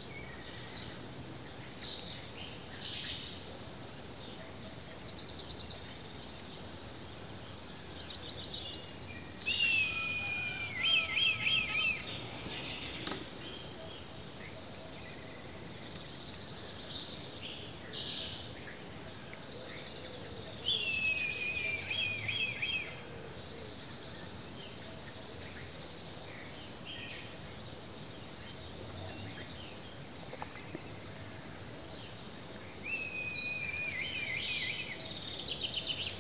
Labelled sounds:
Red Kite (Milvus milvus)
- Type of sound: call